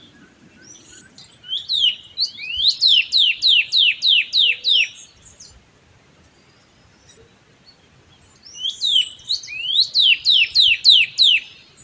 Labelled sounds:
Vermilion Cardinal (Cardinalis phoeniceus)
- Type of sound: aberrant
- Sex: male
- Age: adult
- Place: Taratara, Venezuela
- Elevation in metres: 40
- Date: 2021-03-10 09:00
- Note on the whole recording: Grabado en Taratara, Municipio Colina Estado Falcón, Venezuela